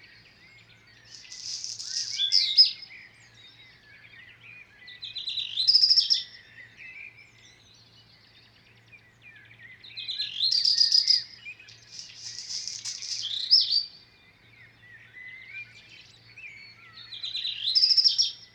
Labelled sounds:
Black Redstart (Phoenicurus ochruros)
- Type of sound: song